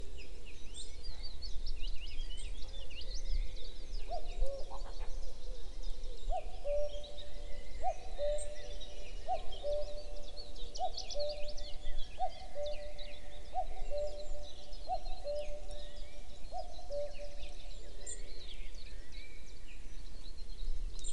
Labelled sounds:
Common Cuckoo (Cuculus canorus)
- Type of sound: song
- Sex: male
- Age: adult
- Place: Bishops Wood, near Chipnall, Shropshire/Staffordshire, England, United Kingdom
- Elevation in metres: 140
- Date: 2021-04-30 08:00